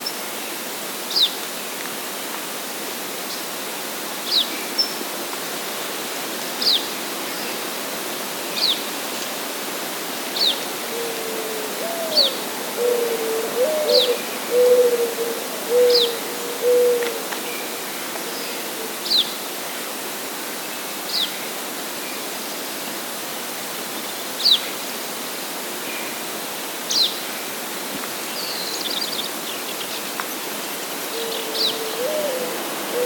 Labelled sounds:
Painted Whitestart (Myioborus pictus)
- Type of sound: call
- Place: San Dimas Canyon, San Gabriel Mountains, Los Angeles County, California, United States
- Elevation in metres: 440
- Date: 2020-04-04 18:01